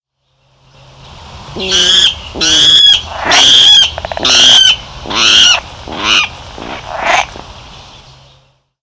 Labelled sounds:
Water Rail (Rallus aquaticus)
- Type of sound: call
- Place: Iseo, Provincia di Brescia, Lombardia, Italy
- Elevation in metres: 190
- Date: 2021-05-29 06:27